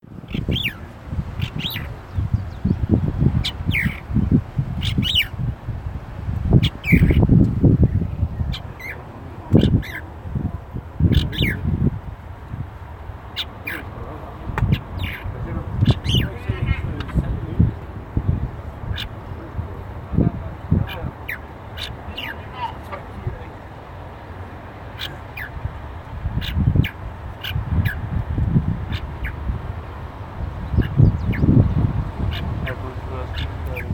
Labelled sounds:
Espanola Mockingbird (Mimus macdonaldi)
- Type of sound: song
- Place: Espanola, Galápagos Islands, Ecuador
- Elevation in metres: 10
- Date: 2018-11-10 09:30